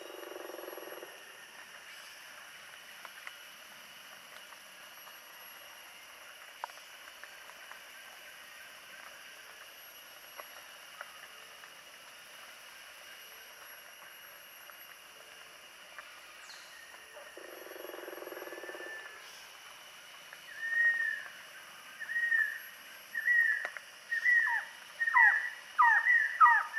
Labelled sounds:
Red-naped Trogon (Harpactes kasumba)